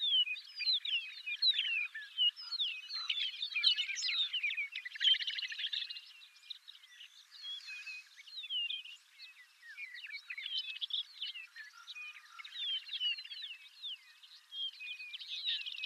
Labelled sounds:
Western Meadowlark (Sturnella neglecta)